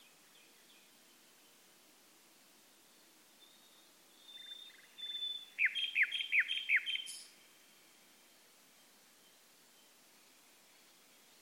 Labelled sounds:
Common Nightingale (Luscinia megarhynchos)
- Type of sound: song